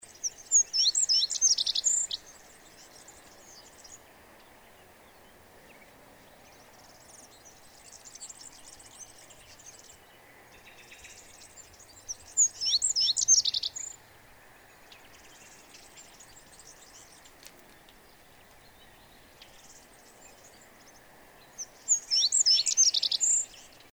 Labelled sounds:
Rock Bunting (Emberiza cia)
- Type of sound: song
- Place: Els Pallers, PN Montserrat, Catalunya, Spain
- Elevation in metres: 690
- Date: 2010-05-08 08:48